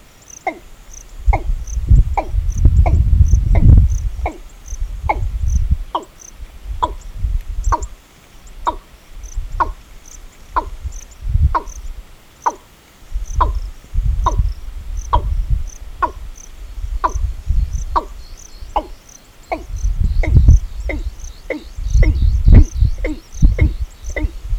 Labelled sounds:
Watercock (Gallicrex cinerea)
- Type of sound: song